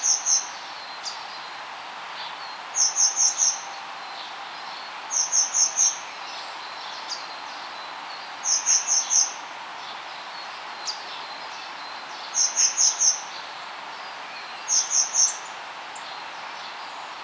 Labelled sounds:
Eurasian Blue Tit (Cyanistes caeruleus)
- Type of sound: song